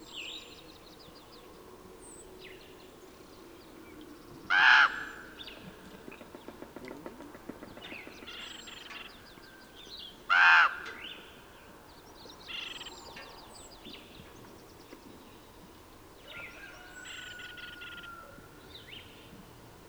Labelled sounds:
Northern Raven (Corvus corax)
- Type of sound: call